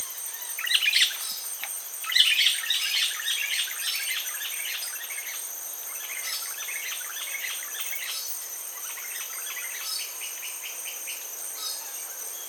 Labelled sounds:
South Melanesian Cuckooshrike (Coracina caledonica)
- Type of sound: song
- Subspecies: seiuncta
- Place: Ipota gardens, Vanuatu
- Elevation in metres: 45
- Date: 2020-12-27 05:51